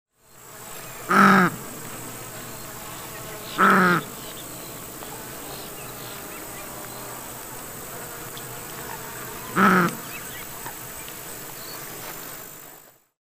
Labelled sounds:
American White Ibis (Eudocimus albus)
- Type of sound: flight call
- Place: Orlando Wetlands, Christmas, Orange County, Florida, United States
- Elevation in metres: 0
- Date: 2018-12-16 11:09